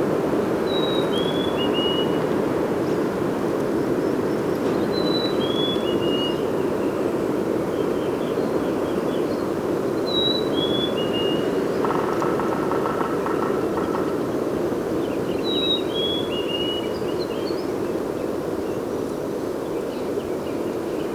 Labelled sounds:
Mountain Chickadee (Poecile gambeli)
- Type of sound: song